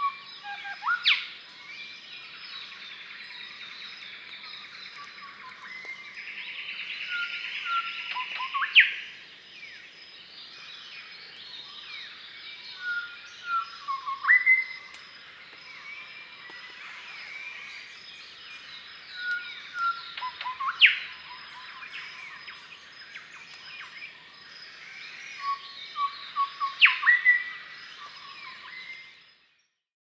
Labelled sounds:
Rufous Shrikethrush (Colluricincla rufogaster)
- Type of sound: song